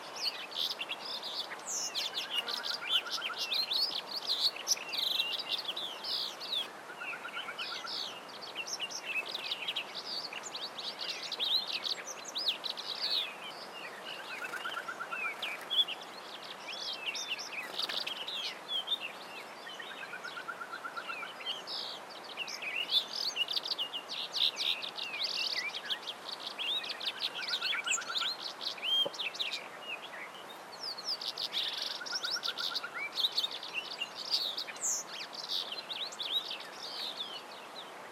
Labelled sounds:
Brimstone Canary (Crithagra sulphurata)
- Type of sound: song
- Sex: male
- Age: adult
- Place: Makana Local Municipality (near Grahamstown), Western District, Eastern Cape, South Africa
- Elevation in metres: 600
- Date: 2019-11-14 07:30
- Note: Bird seen calling from the top of an Acacia Karoo tree in the early morning